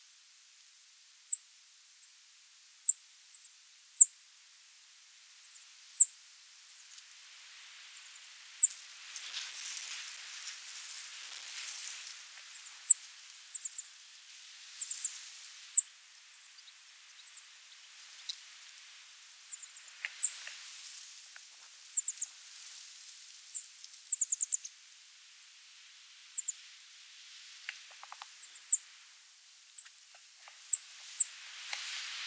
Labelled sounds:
Rock Bunting (Emberiza cia)